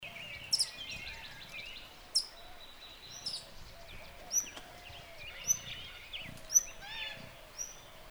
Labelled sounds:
Blue-throated Mountaingem (Lampornis clemenciae)
- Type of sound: call, interaction calls
- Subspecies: bessophilus
- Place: Portal, Arizona, United States
- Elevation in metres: 1400
- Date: 2009-05-23 05:19